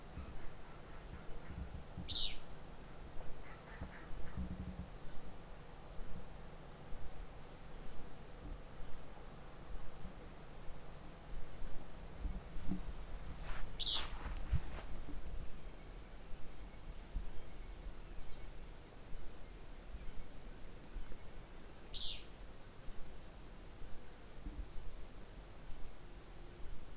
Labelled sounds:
Mountain Elaenia (Elaenia frantzii)
- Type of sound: call, song
- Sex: male
- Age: adult
- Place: Reserva Guaquira, Vereda Pueblo Nuevo, Ubaque, Cundinamarca, Colombia
- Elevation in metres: 2800
- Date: 2020-01-06 07:30
- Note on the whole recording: Same male as XC558143 just a minute later